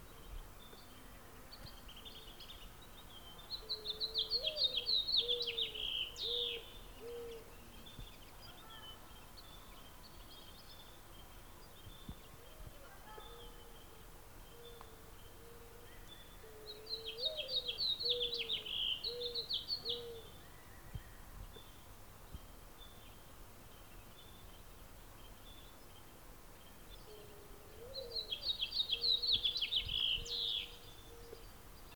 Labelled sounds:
House Finch (Haemorhous mexicanus)
- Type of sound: song